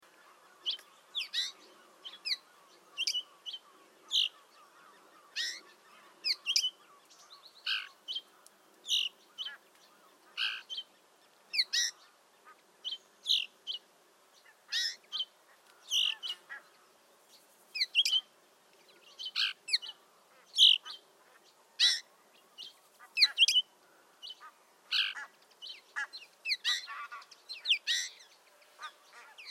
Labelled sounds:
Common Linnet (Linaria cannabina)
- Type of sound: song
- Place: Nature Behind Port Zelande (near Ouddorp), Goeree-Overflakkee, Zuid-Holland, Netherlands
- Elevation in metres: 0
- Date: 2019-08-09 09:00
- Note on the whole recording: adult vrouw zingend vanaf een grote duindoorn. open gebied met duindoorn en veel ondergroei zoals braam